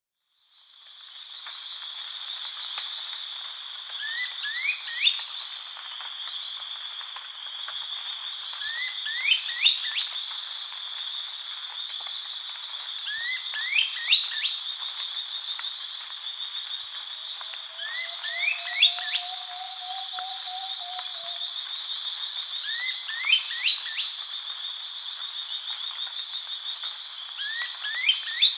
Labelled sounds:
Grey-throated Leaftosser (Sclerurus albigularis)
- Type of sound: song
- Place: Palmichal area, Carabobo, Venezuela
- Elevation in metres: 600
- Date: 2007-07-24 17:00
- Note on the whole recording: ID certainty 100%. (Archiv. tape 510 side A track 50 seq. A)